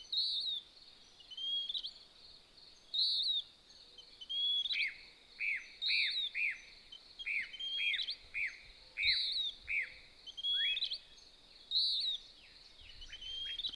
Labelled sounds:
Western Wood Pewee (Contopus sordidulus)
- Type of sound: dawn song